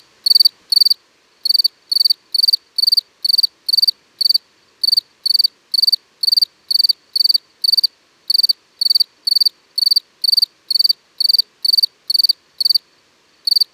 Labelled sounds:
Field Cricket (Gryllus campestris)
- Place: Sarcenas, Isère, Rhône-Alpes, France
- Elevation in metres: 1100
- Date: 2015-05-06 22:30